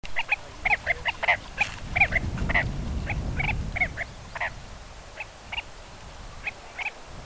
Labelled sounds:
Chestnut-bellied Sandgrouse (Pterocles exustus)
- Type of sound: flight call
- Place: Surendranagar, Gujarat, India
- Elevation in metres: 20
- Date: 2012-02-23 12:30
- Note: 11 birds flying up from dry fields